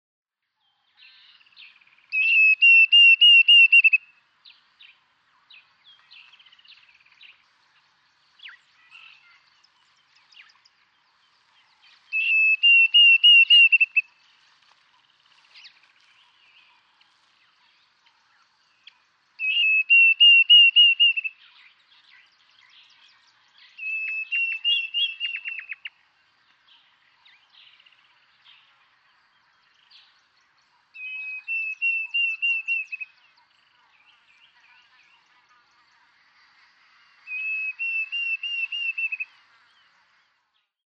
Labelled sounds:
Diederik Cuckoo (Chrysococcyx caprius)
- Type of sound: song
- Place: Nylsvley Nature Reserve, Limpopo, South Africa
- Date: 2013-02-03 08:00